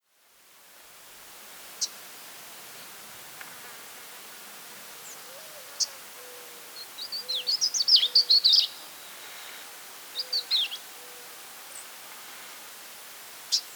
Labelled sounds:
Common Yellowthroat (Geothlypis trichas)
- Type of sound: call, song
- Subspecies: trichas
- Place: Sherburne NWR, Sherburne, Minnesota, United States
- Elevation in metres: 300
- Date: 2018-07-29 13:25
- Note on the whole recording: female or juvenile